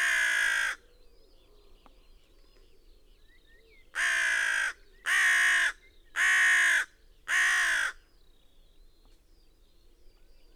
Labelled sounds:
Carrion Crow (Corvus corone)